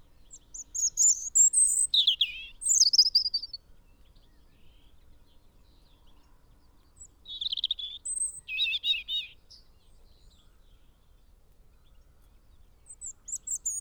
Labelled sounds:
European Robin (Erithacus rubecula)
- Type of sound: song